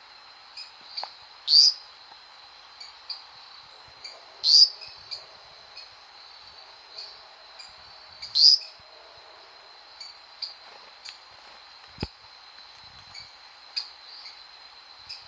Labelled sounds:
Yellow-olive Flatbill (Tolmomyias sulphurescens)
- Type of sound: call